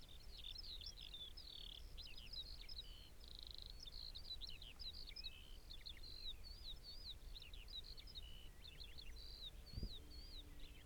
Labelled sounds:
Eurasian Skylark (Alauda arvensis)
- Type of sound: song